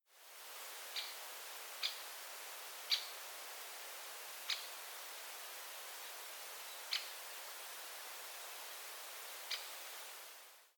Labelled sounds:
Great Spotted Woodpecker (Dendrocopos major)
- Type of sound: call
- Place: Verrayes, Valle d'Aosta, Valle d'Aosta, Italy
- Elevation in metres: 1800
- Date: 2021-02-27 12:54